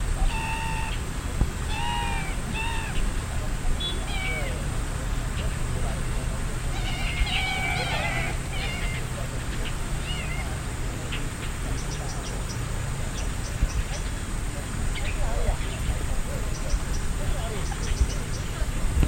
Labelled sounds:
Pheasant-tailed Jacana (Hydrophasianus chirurgus)
- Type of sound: call, flight call
- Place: Meinong District, Kaohsiung City, Taiwan
- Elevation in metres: 50
- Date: 2022-12-11 09:59